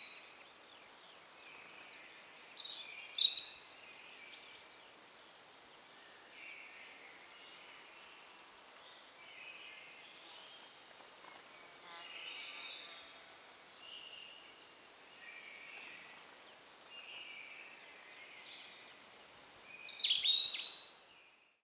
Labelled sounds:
European Robin (Erithacus rubecula)
- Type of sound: song